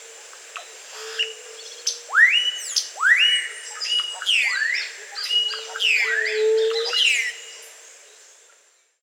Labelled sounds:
Melodious Blackbird (Dives dives)
- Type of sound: song
- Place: Carara, San José, Costa Rica
- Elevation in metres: 320
- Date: 2022-04-10 07:00